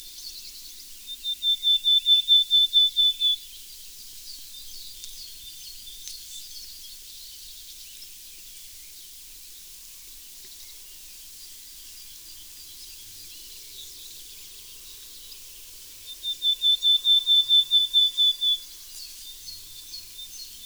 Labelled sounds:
Willow Tit (Poecile montanus)
- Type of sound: song
- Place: VILLAR-D'ARENE - Les Agneaux - VILLAR-D'ARENE (near Villar-d'Arène), Hautes-Alpes, Provence-Alpes-Côte d'Azur, France
- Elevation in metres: 1700
- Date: 2007-05-25 15:43